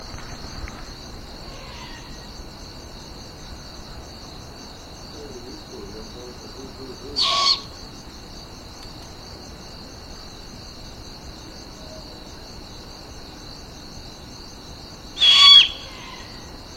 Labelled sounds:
Great Horned Owl (Bubo virginianus)
- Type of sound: begging call
- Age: juvenile
- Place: East Loma Alta Drive, Altadena, Los Angeles County, California, United States
- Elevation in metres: 460
- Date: 2016-10-26 20:35
- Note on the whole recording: Begging calls recorded in a suburban neighborhood by two HY great horned owls. I saw the closer bird, which is much louder on the recording. Equipment: Sony PCM-M10 recorder and a Sennheiser ME67 microphone. Edits to the file: trimmed at both ends